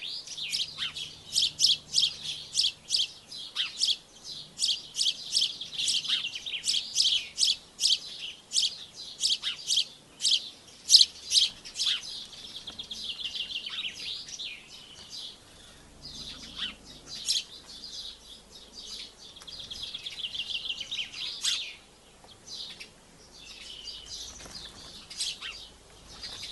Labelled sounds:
House Sparrow (Passer domesticus)